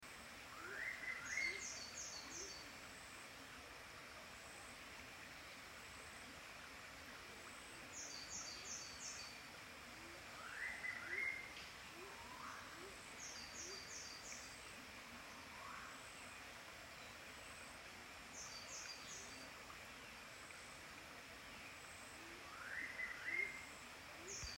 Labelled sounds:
Noisy Pitta (Pitta versicolor)
- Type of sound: song
- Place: Lockhart, Cook Shire, Queensland, Australia
- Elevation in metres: 30
- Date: 2022-09-23 06:30
- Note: A bird calling from forest near where the creek crosses the road